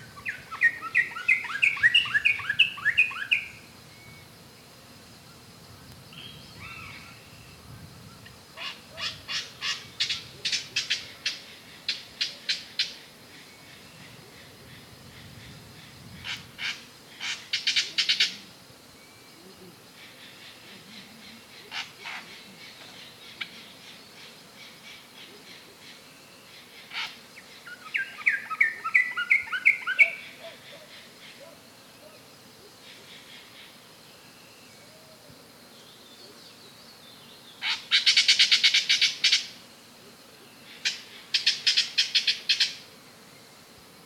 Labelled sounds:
Red-throated Ant Tanager (Habia fuscicauda)
- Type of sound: song